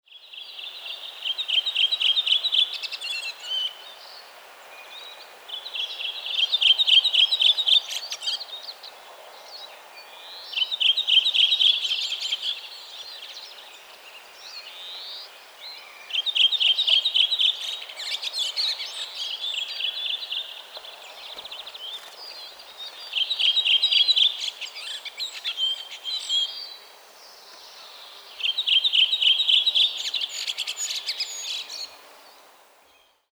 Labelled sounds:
Redwing (Turdus iliacus)
- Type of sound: song
- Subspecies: iliacus
- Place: Jyväskylä sub-region (near Jyväskylä), Jyväskylä, Central Finland, Finland
- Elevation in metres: 100
- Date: 2018-06-11 06:30